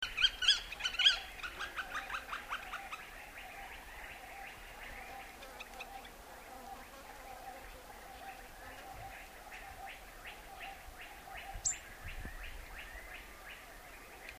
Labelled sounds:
Fine-spotted Woodpecker (Campethera punctuligera)
- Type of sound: call
- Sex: female, male
- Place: Mole National Park, Ghana
- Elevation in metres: 400
- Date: 2013-01-19 17:20
- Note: Male and female calling together